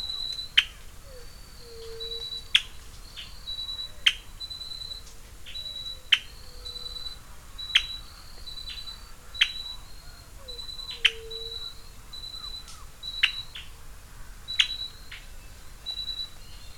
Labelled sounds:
Rusty-fronted Tody-Flycatcher (Poecilotriccus latirostris)
- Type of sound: call